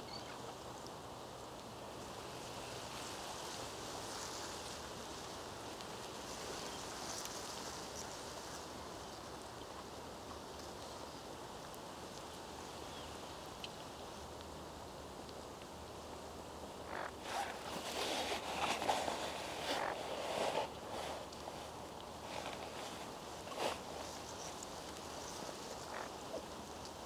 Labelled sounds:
Eurasian Wigeon (Mareca penelope)
- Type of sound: call